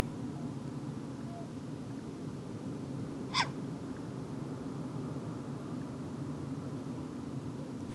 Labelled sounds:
Short-eared Owl (Asio flammeus)
- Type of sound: nocturnal flight call
- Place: Tacumshane, Wexford, County Wexford, Ireland
- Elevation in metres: 0
- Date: 2022-01-11 00:30